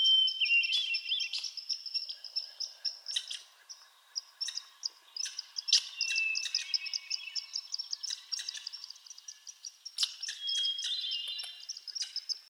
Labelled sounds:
Hermit Thrush (Catharus guttatus)
- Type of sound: song